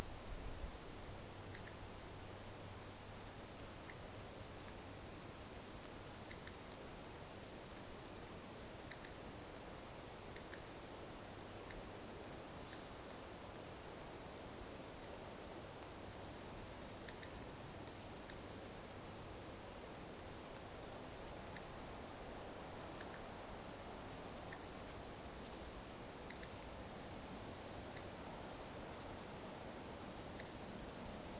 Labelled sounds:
Hawfinch (Coccothraustes coccothraustes)
- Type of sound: call
- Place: Naturpark Stromberg-Heuchelberg, Baden-Württemberg, Germany
- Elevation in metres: 420
- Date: 2016-02-12